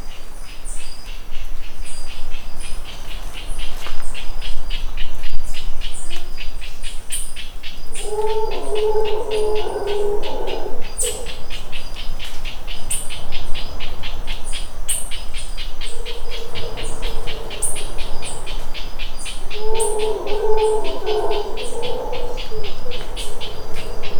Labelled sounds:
House Wren (Troglodytes aedon)
- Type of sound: song